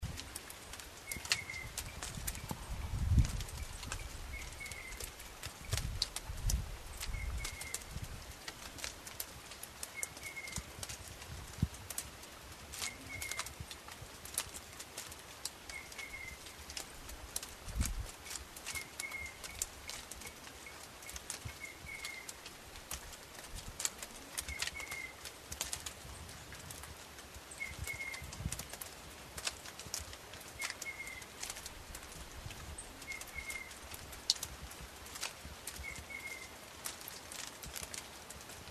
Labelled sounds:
Equatorial Antpitta (Grallaria saturata)
- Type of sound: song
- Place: Bosque Protector Cooperativa Jima, Gualaquiza, Morona Santiago, Ecuador
- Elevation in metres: 3000
- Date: 2013-04-15 07:00